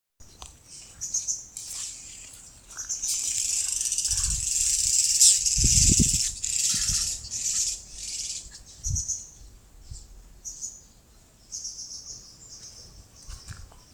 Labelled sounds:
Yellow-billed Oxpecker (Buphagus africanus)
- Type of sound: alarm call, flight call
- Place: University Campus, Maiduguri, Borno, Nigeria
- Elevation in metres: 320
- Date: 2021-08-21 16:30